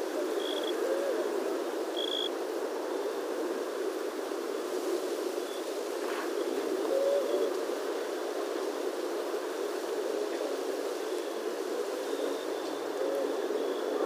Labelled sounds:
Eurasian Eagle-Owl (Bubo bubo)
- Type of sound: song